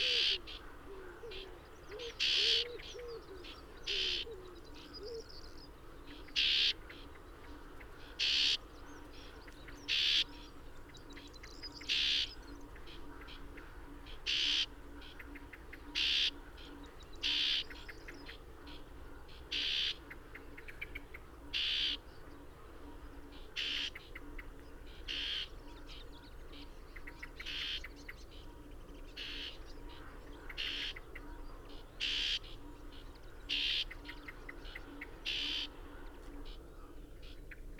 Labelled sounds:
Common Whitethroat (Curruca communis)
- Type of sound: call